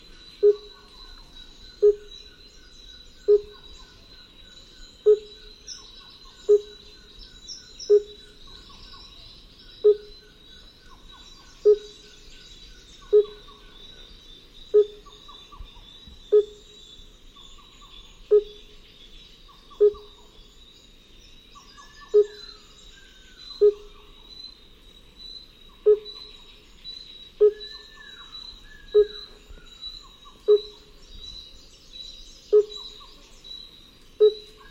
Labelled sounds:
Short-legged Ground Roller (Brachypteracias leptosomus)
- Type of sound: song
- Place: Alaotra-Mangoro, Toamasina Province, Madagascar
- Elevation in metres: 1100
- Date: 2017-11-08 08:00